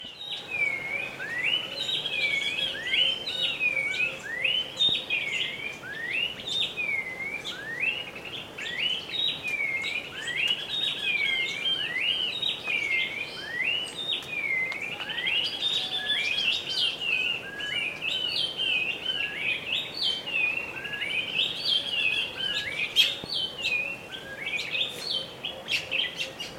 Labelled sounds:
Oriole Warbler (Hypergerus atriceps)
- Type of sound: song
- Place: Kataba1 (near Kafountine), Bignona, Ziguinchor Region, Senegal
- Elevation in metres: 10
- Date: 2023-12-12 08:00